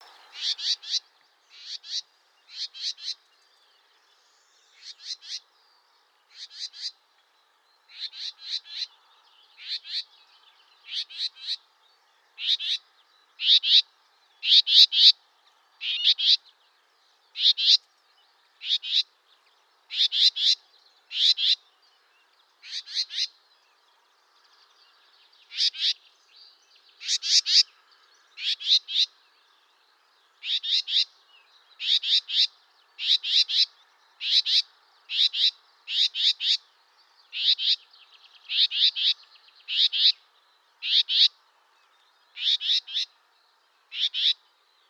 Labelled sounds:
Common Whitethroat (Curruca communis)
- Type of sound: alarm call
- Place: Davron, Yvelines, Île-de-France, France
- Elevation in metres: 110
- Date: 2020-04-11 07:00